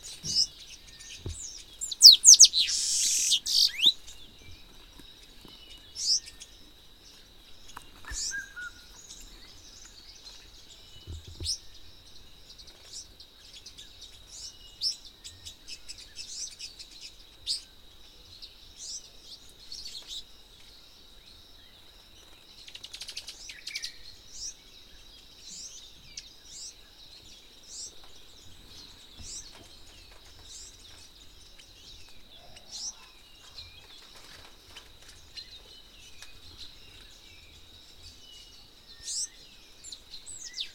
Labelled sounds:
Baglafecht Weaver (Ploceus baglafecht)
- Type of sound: song
- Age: adult
- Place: Kinkiizi (near Buhoma), Wilaya ya Kanungu, Mkoa wa Magharibi, Uganda
- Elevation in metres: 1500
- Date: 2005-11-03 06:00
- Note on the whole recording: No modification. A colony were active near the lodge